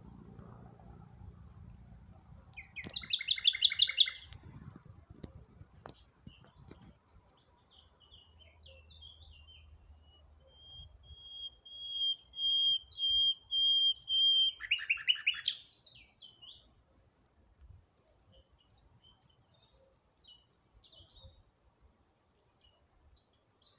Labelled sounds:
Common Nightingale (Luscinia megarhynchos)
- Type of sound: song